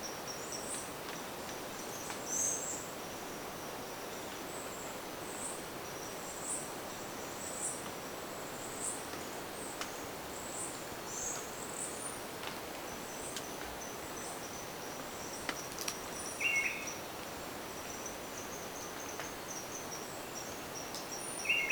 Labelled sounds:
Grey-breasted Wood Wren (Henicorhina leucophrys)
- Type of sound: call